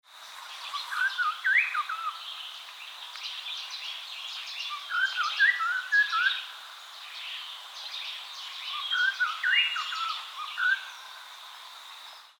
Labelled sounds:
Rwenzori Hill Babbler (Sylvia atriceps)
- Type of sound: song
- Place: Echuya Central Forest Reserve, Kabale, Western Region, Uganda
- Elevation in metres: 2400
- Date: 2015-02-25 07:23